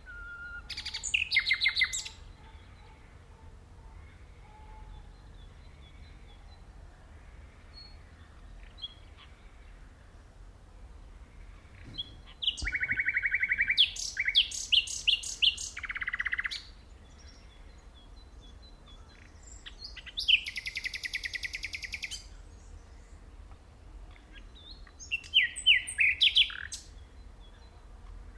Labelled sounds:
Common Nightingale (Luscinia megarhynchos)
- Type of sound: song